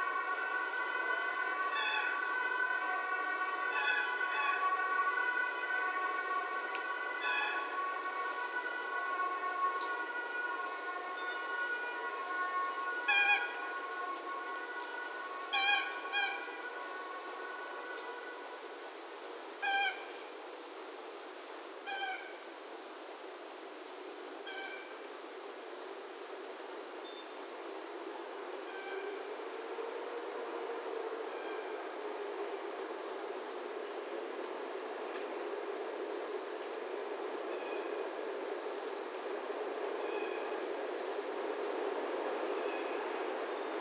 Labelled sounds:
Eurasian Coot (Fulica atra)